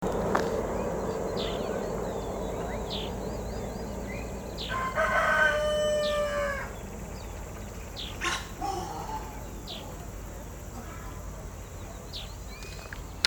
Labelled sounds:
Grey-breasted Martin (Progne chalybea)
- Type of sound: call
- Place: Fish Ponds, Campamento, Olancho, Honduras
- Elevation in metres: 700
- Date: 2017-08-16 07:30